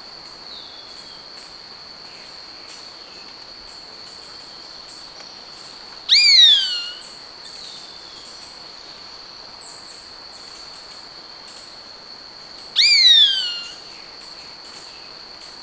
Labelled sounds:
Roadside Hawk (Rupornis magnirostris)
- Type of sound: song